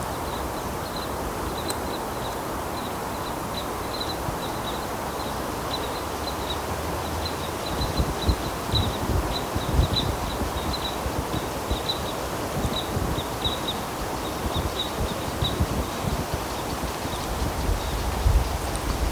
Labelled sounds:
Red Crossbill (Loxia curvirostra)
- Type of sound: flight call
- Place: Mölndal, Mölndal Municipality, Västra Götalands län, Sweden
- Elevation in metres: 30
- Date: 2021-08-19 06:30